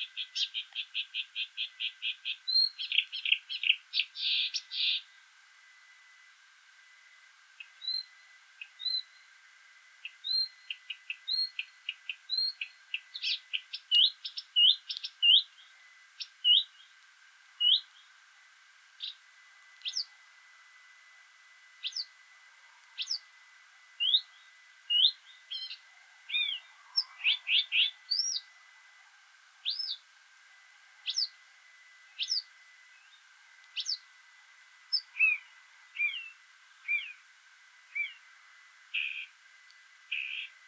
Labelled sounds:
Marsh Warbler (Acrocephalus palustris)
- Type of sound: song